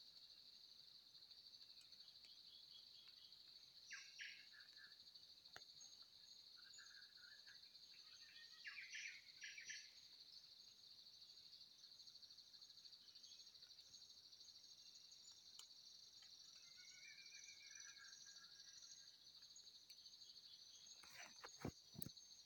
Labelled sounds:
Common Square-tailed Drongo (Dicrurus ludwigii)
- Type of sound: call